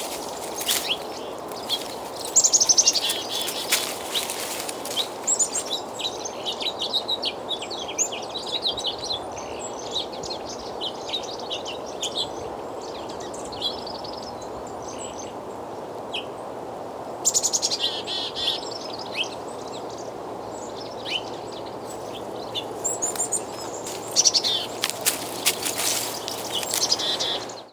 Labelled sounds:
Black-capped Chickadee (Poecile atricapillus)
- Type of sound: call